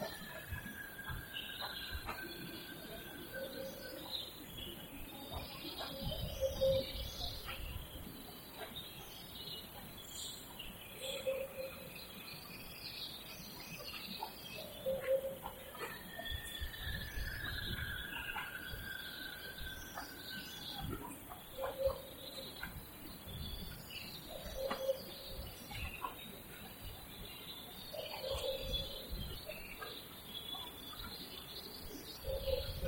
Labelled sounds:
Sunda Cuckoo (Cuculus lepidus)
- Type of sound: song